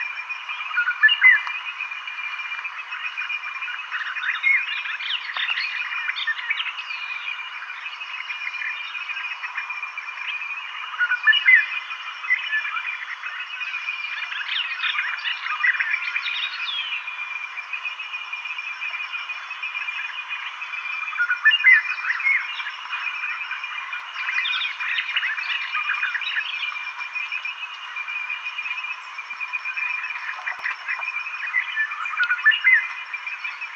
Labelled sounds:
Little Greenbul (Eurillas virens)
- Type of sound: song
- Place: Erunwon (near Ijebu Ode), Ijebu ode, Ogun State, Nigeria
- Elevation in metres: 70
- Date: 2018-01-31 07:00